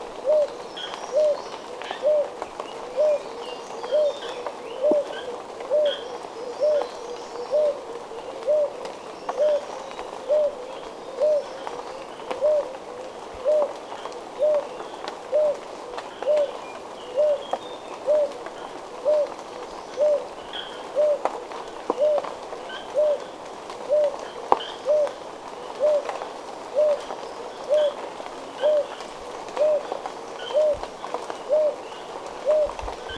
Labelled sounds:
Bronze Ground Dove (Pampusana beccarii)
- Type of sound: song